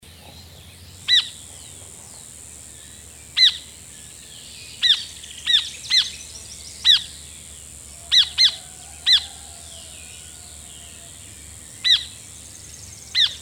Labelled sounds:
Rufous Hornero (Furnarius rufus)
- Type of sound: call
- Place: Salta: Vaqueros, 12 km N Salta, Argentina
- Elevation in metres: 1290
- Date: 2015-01-10 06:15